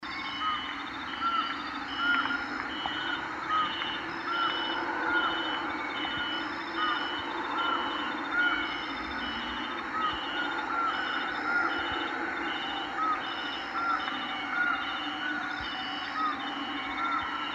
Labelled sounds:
Lined Forest Falcon (Micrastur gilvicollis)
- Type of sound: song
- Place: Parque Estadual Chandless, Santa Rosa do Purus, Acre, Brazil
- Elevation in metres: 260
- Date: 2008-08-03 6:20